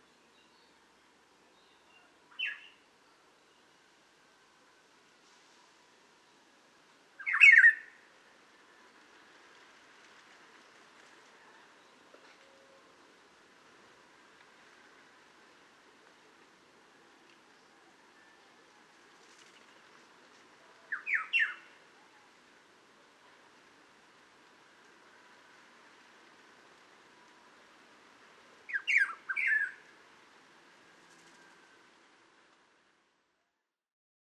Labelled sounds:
Ethiopian Oriole (Oriolus monacha)